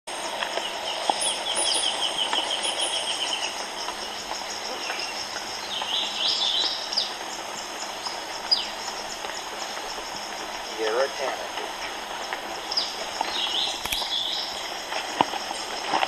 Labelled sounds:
Moustached Antwren (Myrmotherula ignota)
- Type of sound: song
- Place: Rio Canandé Reserve, Esmeraldas, Ecuador
- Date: 2006-12-10
- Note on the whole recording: Called Griscom's Antwren in The Birds of Ecuador (Ridgely/Greenfield)